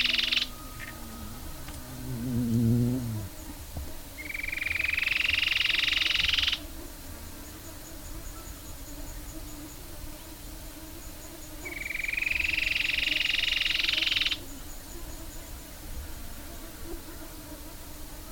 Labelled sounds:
Cherrie's Antwren (Myrmotherula cherriei)